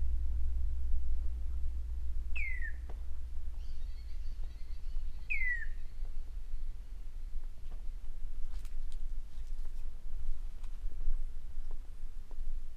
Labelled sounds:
Chestnut-crowned Antpitta (Grallaria ruficapilla)